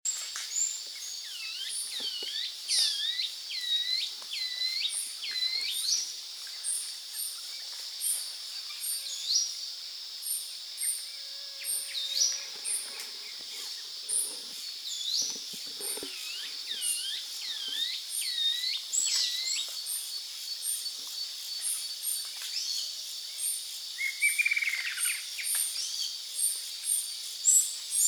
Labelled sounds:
Band-tailed Antwren (Myrmotherula urosticta)
- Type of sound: call, song
- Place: Mata Fome, Catu, Bahia, Brazil
- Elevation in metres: 180
- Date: 2013-01-21 12:00
- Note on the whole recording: Response to playback from a male perched between 4-5m up in small patch of semi-humid woodland. Part of a mixed-species flock. Agitated, drooped wings, tail spread (band hard to see, backlit?)